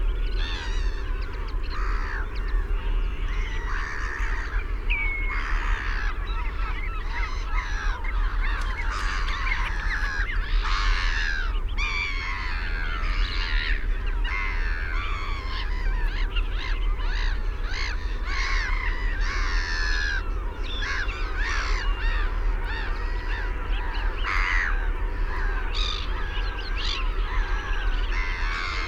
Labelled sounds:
Black-headed Gull (Chroicocephalus ridibundus)
- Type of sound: call